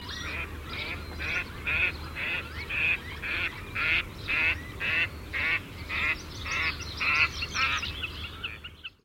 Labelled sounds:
Gadwall (Mareca strepera)
- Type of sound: flight call
- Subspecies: strepera
- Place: Puise, Ridala Parish, Lääne maakond, Estonia
- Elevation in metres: 0
- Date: 2016-05-06 07:00